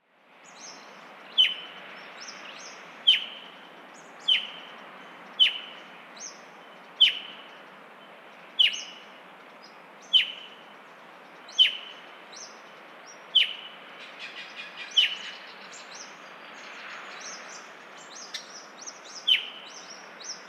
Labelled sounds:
New Holland Honeyeater (Phylidonyris novaehollandiae)
- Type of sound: call
- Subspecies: longirostris
- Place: Cheynes Beach Caravan Park, Western Australia, Australia
- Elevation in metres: 30
- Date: 2017-07-26 07:30